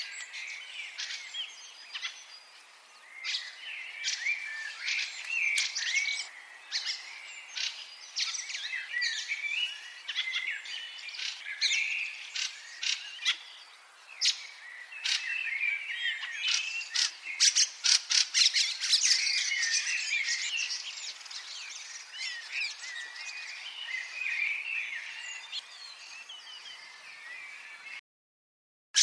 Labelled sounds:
Fieldfare (Turdus pilaris)